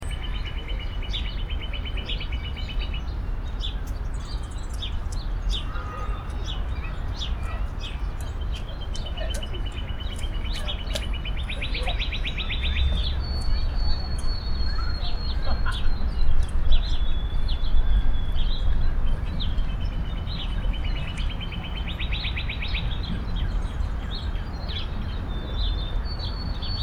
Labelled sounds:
Northern Cardinal (Cardinalis cardinalis)
- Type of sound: song
- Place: New York, New York County, New York, United States
- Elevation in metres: 40
- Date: 2019-04-09 15:20
- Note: The same of XC468176